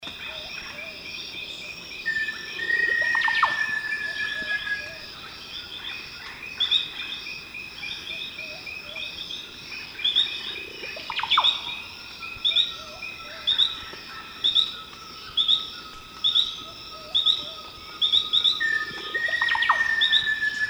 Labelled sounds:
Black-faced Antthrush (Formicarius analis)
- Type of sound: song
- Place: Reserva Extrativista Alto Juruá. Pedra Pintada, Brazil
- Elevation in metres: 240
- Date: 1999-09-16 06:33